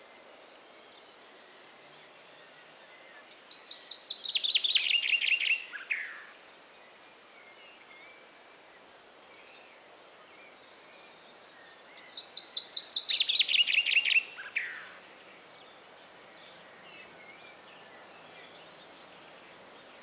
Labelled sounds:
Common Chaffinch (Fringilla coelebs)
- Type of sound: song